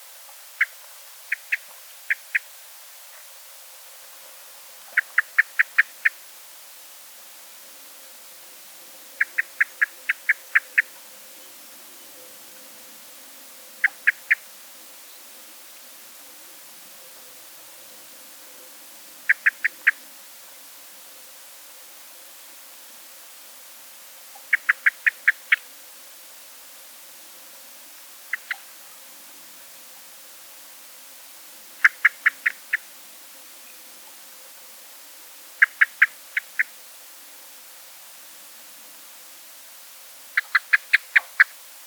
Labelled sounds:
Common Blackbird (Turdus merula)